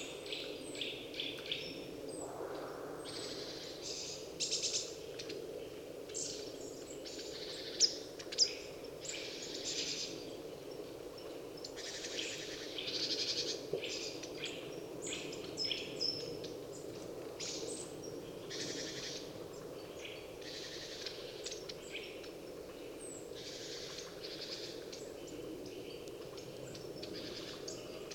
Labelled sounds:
Long-tailed Tit (Aegithalos caudatus)